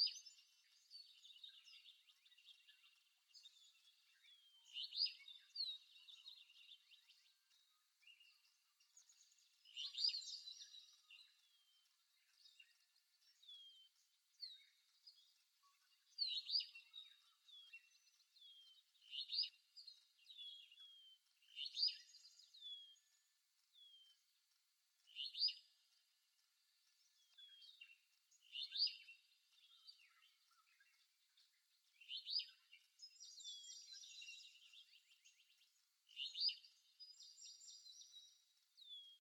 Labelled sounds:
Alder Flycatcher (Empidonax alnorum)
- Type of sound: song